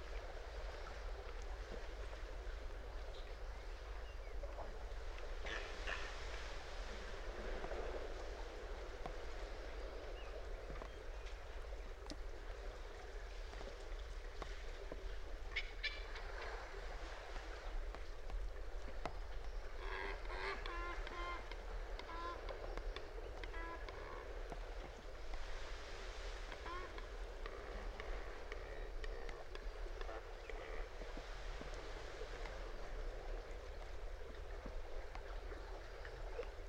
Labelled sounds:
European Shag (Gulosus aristotelis)
- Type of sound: call